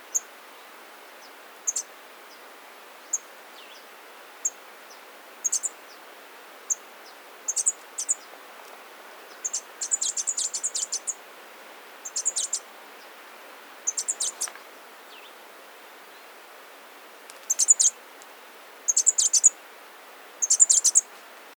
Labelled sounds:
Cinereous Conebill (Conirostrum cinereum)
- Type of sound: song